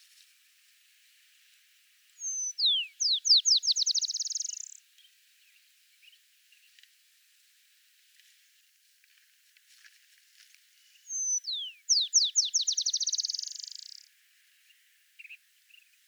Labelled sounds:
Black-chinned Sparrow (Spizella atrogularis)
- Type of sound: song